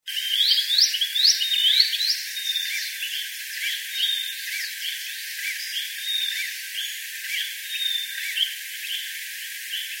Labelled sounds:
Short-billed Minivet (Pericrocotus brevirostris)
- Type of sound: call
- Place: Tonkin; Fansipan Mts., near Sapa, O Qui Ho, Vietnam
- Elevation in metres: 2600
- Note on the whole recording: This recording is the same as that of XC9007 but has been filtered to remove Golden-throated Barbet (which dominates that recording) and the volume boosted significantly. There are three several of calls of the minivet on this track